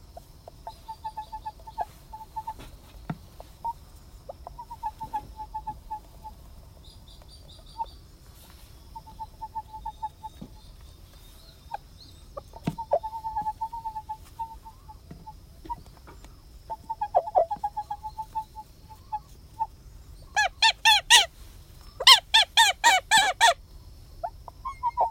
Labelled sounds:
White-necked Petrel (Pterodroma cervicalis)
- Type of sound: call